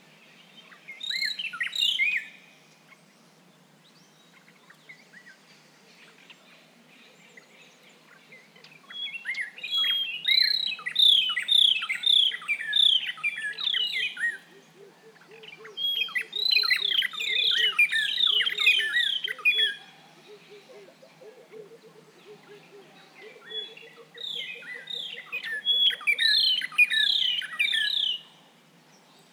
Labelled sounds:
White-browed Robin-Chat (Cossypha heuglini)
- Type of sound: song
- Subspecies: heuglini
- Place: Sopa Resort, Lake Naivasha, Nakuru County, Kenya
- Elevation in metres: 1900
- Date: 2022-08-29 17:04
- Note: Bird calling from low perch in resort gardens. Recording edited by removing sound below 150 kHz to reduce background noise using Audacity